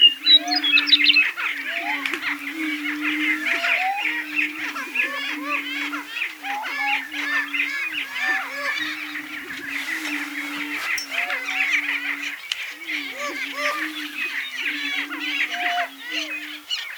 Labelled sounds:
Greater Prairie Chicken (Tympanuchus cupido)